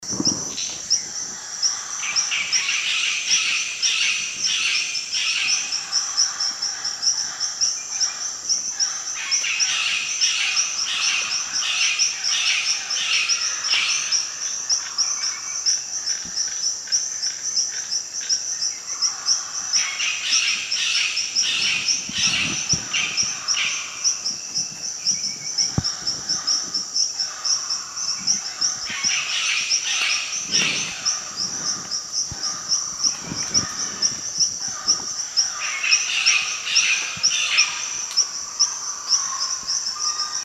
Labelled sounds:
Dusky Parrot (Pionus fuscus)
- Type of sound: song
- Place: Maues, state of Amazonas, Brazil
- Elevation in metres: 70
- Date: 2009-03-02 07:30